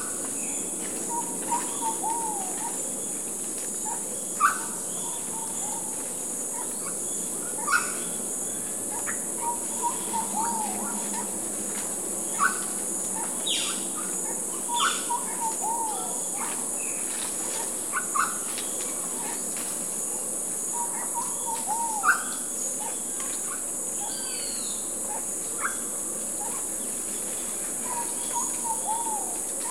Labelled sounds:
Montezuma Oropendola (Psarocolius montezuma)
- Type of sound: call